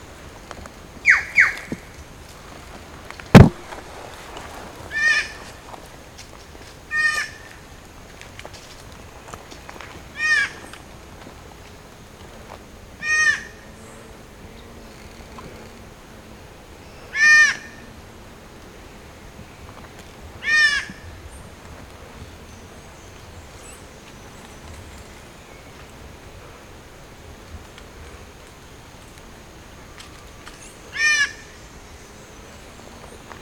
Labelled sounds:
Black-chested Jay (Cyanocorax affinis)